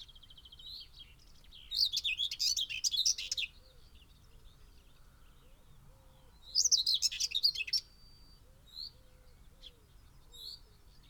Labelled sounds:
Common Whitethroat (Curruca communis)
- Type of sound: song